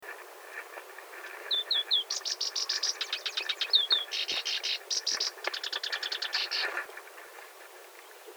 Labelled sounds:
Black-browed Reed Warbler (Acrocephalus bistrigiceps)
- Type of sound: song
- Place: Lake Furen (site 2) Hokkaido, Japan
- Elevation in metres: 0
- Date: 2013-06-22 18:49
- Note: Single song phrase, singing in reeds from hidden location